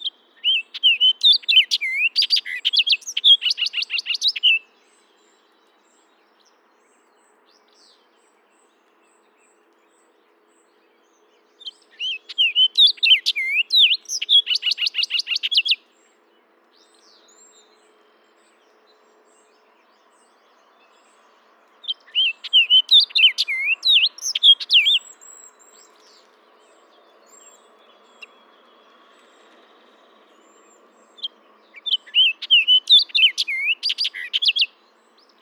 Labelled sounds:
Orchard Oriole (Icterus spurius)
- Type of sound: song